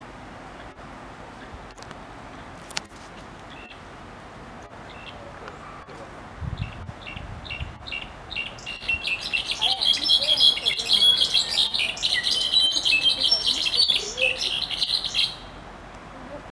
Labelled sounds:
Brown-backed Solitaire (Myadestes occidentalis)
- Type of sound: song
- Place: Santa Tecla, La Libertad, El Salvador
- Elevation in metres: 1800
- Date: 2018-03-14 15:30